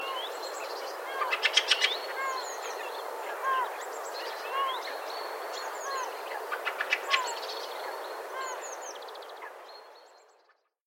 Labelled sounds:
Fieldfare (Turdus pilaris)
- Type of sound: call
- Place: Gampelen, Erlach, Bern, Switzerland
- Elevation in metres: 420
- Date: 2016-02-11 07:55